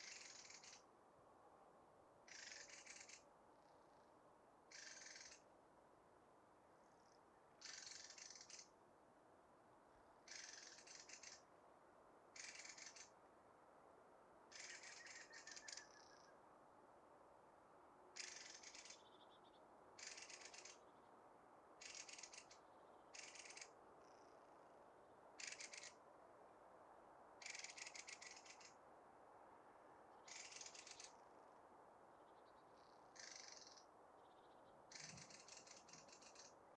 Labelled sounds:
Fieldfare (Turdus pilaris)